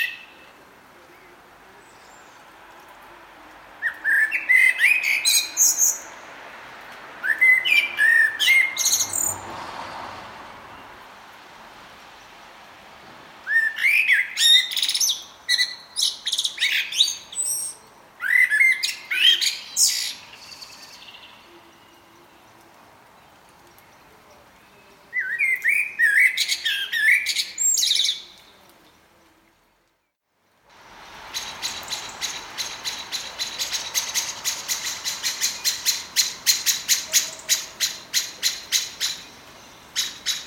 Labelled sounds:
Common Blackbird (Turdus merula)
- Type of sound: song